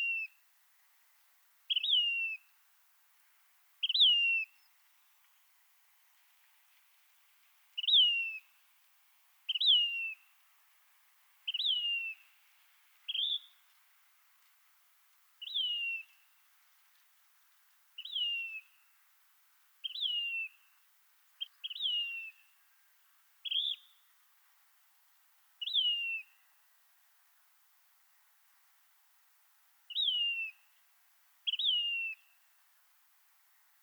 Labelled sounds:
Say's Phoebe (Sayornis saya)
- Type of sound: song